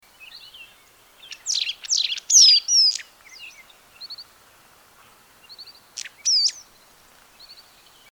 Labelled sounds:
Churring Cisticola (Cisticola njombe)
- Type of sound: duet, song
- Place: Chelinda camp area, Nyika NP, Rumphi, Northern Region, Malawi
- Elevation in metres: 2300
- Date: 2023-10-05